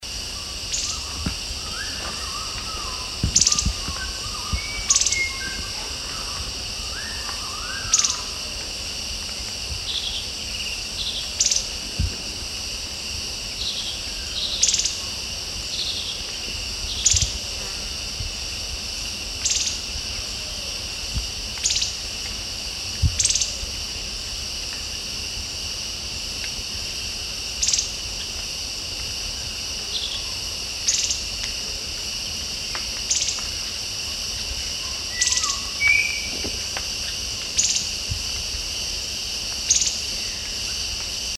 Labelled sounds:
Dwarf Longbill (Oedistoma iliolophus)
- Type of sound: call
- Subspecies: iliolophus
- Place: Varirata National Park, National Capital District, Papua New Guinea
- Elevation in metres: 750
- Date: 2006-12-23 10:35
- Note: Seen. Ref.: NK (B 516-529)